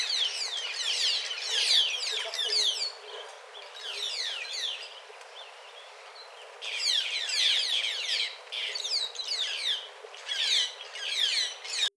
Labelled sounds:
White-headed Buffalo Weaver (Dinemellia dinemelli)
- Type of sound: song
- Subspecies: dinemelli
- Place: Elephant Bedroom Camp, Samburu National Reserve, Samburu County, Kenya
- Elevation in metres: 850
- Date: 2019-03-29 13:32